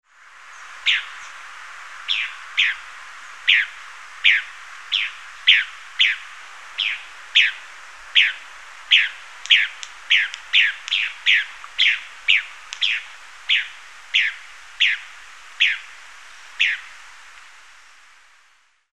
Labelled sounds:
Three-striped Flycatcher (Conopias trivirgatus)
- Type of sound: song
- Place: Puerto Iguazu, Misiones, Argentina
- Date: 1998-09-29